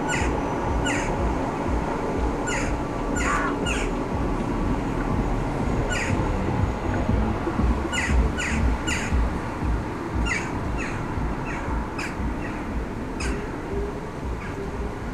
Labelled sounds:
Western Jackdaw (Coloeus monedula)
- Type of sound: begging call